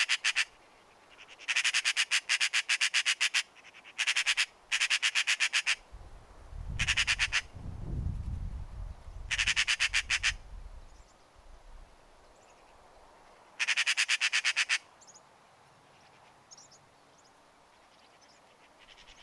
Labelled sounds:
Eurasian Magpie (Pica pica)
- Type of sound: call